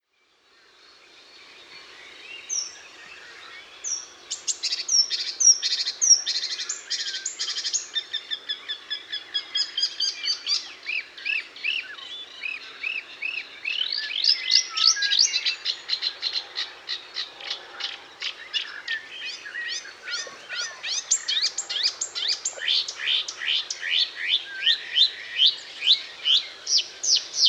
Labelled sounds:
Marsh Warbler (Acrocephalus palustris)
- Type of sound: song
- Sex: male
- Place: Castricum, Castricum, Noord-Holland, Netherlands
- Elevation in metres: 0
- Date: 2020-05-30 5:00